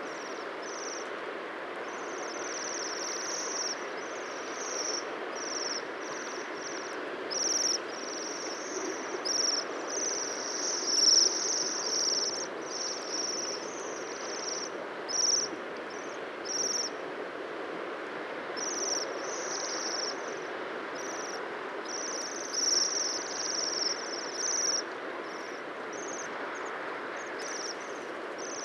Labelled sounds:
Bohemian Waxwing (Bombycilla garrulus)